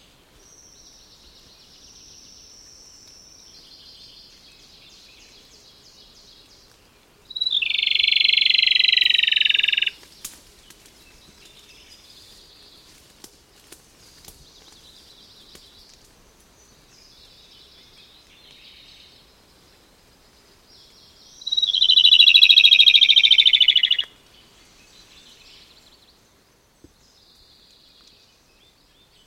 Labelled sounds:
Rufous-tailed Robin (Larvivora sibilans)
- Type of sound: song